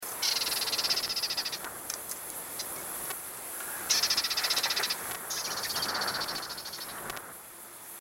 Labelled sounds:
Menetries's Warbler (Curruca mystacea)
- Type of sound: alarm call
- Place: Ras as Sawadi, Oman
- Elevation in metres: 30
- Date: 2015-10-20 14:50
- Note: Bird calling from small trees along the stairway up the island, while recording Plain Leaf Warbler (XC343449 and XC343450). Bright sunny day. Recorded with internal microphone of Edirol R09-HR